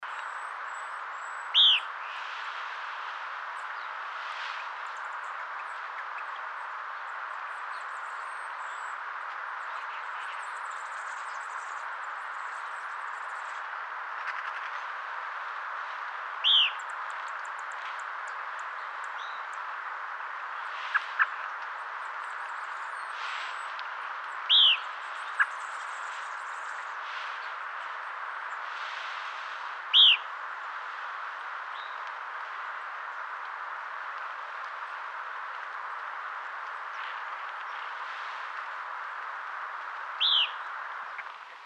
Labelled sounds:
Sierran Elaenia (Elaenia pallatangae)
- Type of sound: call
- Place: Wayqecha Research Station, Manu Road, Peru
- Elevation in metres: 2900
- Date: 2018-05-21 06:43
- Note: Presumed to be this species but bird not seen